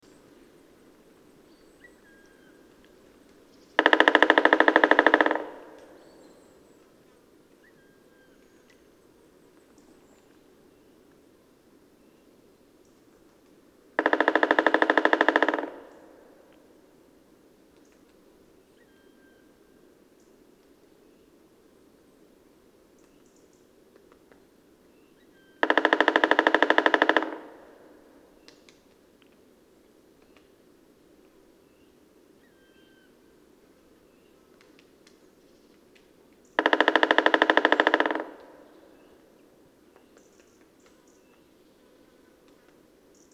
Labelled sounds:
Eurasian Three-toed Woodpecker (Picoides tridactylus)
- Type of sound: drumming
- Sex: male
- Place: Tivedens National Park, Västergötland, Sweden
- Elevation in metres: 170
- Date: 2013-09-08 07:59
- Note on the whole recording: Authentic break between drum estimates. No connecting cut